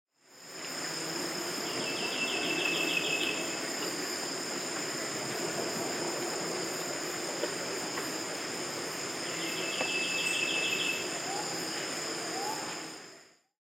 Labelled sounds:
Moluccan Flycatcher (Myiagra galeata)
- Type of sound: song
- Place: Weda, Central Halmahera, North Maluku, Indonesia
- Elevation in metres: 80
- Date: 2019-09-01 08:30